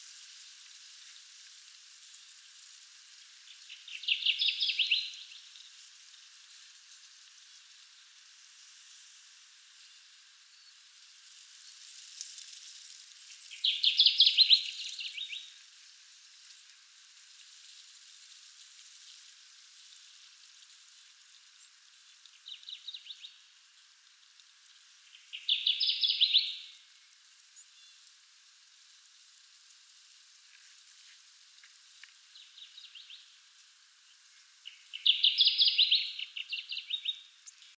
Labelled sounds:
Kirtland's Warbler (Setophaga kirtlandii)
- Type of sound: song